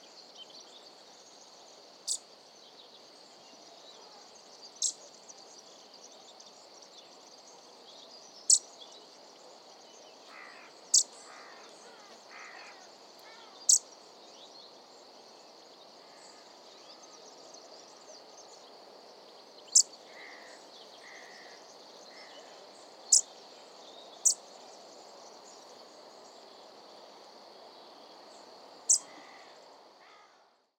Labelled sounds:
European Robin (Erithacus rubecula)
- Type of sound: call